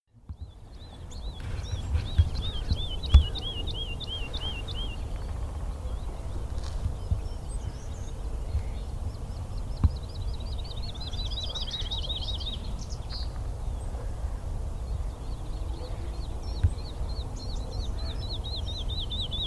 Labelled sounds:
Woodlark (Lullula arborea)
- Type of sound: song
- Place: Lunteren, Ede, Gelderland, Netherlands
- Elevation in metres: 10
- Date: 2020-03-07 08:30